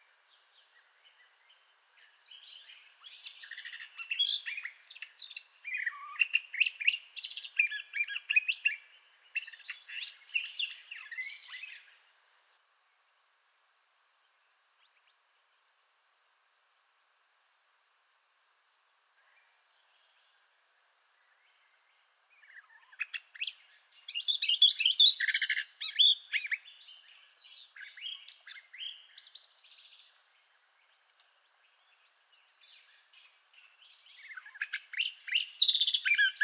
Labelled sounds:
Curve-billed Thrasher (Toxostoma curvirostre)